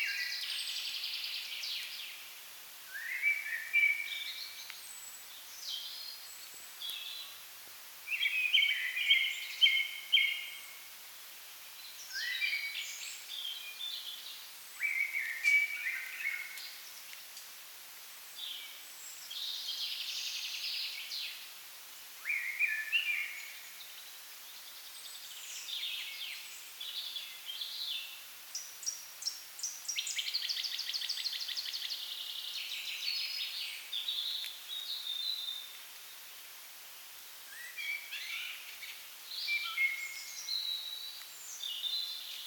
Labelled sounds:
Mistle Thrush (Turdus viscivorus)
- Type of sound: song